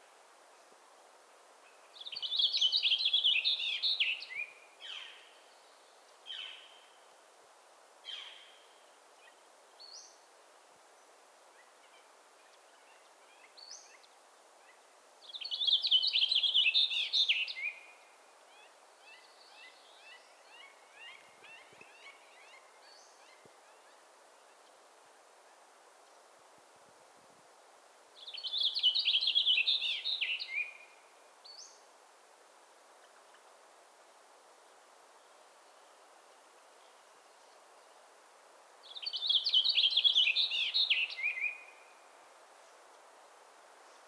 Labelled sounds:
Cassin's Finch (Haemorhous cassinii)
- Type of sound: song